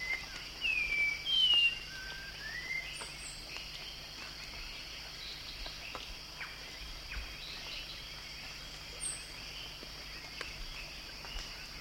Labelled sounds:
Spot-winged Thrush (Geokichla spiloptera)
- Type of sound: song